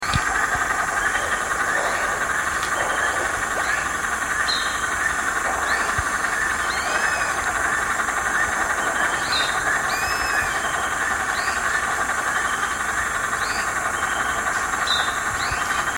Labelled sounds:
Greater Ani (Crotophaga major)
- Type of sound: call
- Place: Old Gamboa Road, Panama Province, Panama
- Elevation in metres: 100
- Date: 2007-05-30 9:00
- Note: The classic gurgling call, a bit truncated